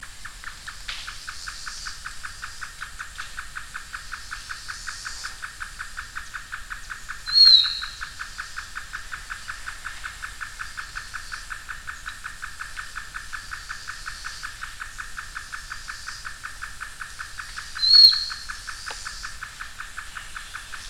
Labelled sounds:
Peruvian Antpitta (Grallaricula peruviana)
- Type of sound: song
- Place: San Isidro lodge, Napo, Ecuador
- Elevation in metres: 1800
- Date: 2006-02-21 17:30
- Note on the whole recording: ID certainty 100%. (Archiv. tape 194 side B track 2 seq. B)